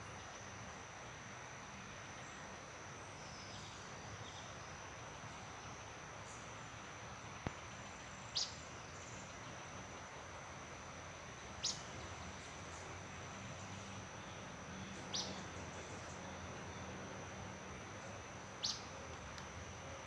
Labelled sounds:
Acadian Flycatcher (Empidonax virescens)
- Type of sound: call
- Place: Parque de Multicentro, Cali, Valle del Cauca, Colombia
- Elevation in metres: 1000
- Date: 2020-04-02 07:30